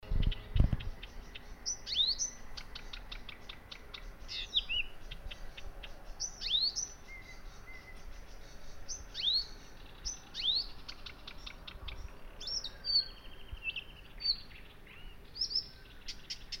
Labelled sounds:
Blyth's Reed Warbler (Acrocephalus dumetorum)
- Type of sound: song
- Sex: male
- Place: Gmina Świątki (near Gołogóra), olsztyński, Warmińsko-Mazurskie, Poland
- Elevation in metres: 140
- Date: 2021-06-01 01:00
- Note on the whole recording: Same bird as in XC653539